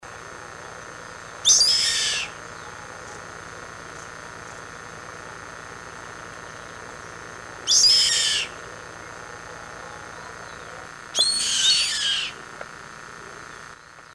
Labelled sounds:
Yellow-headed Caracara (Milvago chimachima)
- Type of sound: call
- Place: São José da Barra, MG, Brazil
- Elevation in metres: 920